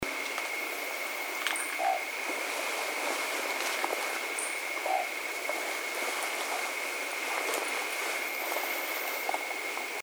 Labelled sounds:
Long-whiskered Owlet (Xenoglaux loweryi)
- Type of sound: song
- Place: ECOAN Lodge, Abra Patricia, San Martin, Peru
- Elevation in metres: 2200
- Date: 2013-07-01 19:00
- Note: Response to playback from the same individual as XC144681. Sitting very nearby about 1-2m up in understory of temperate forest but unseen. Now quite dark